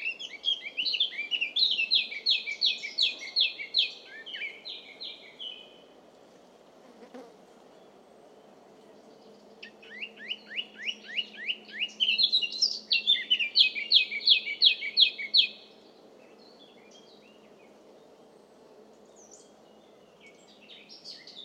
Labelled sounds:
Eurasian Blackcap (Sylvia atricapilla)
- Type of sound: song